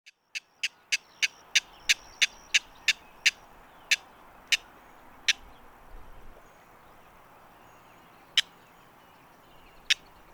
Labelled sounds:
Clapper Rail (Rallus crepitans)
- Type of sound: chamado
- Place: Airport Swamp, United States
- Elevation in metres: 0
- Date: 2019-05-09 10:55
- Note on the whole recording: Confimar com foto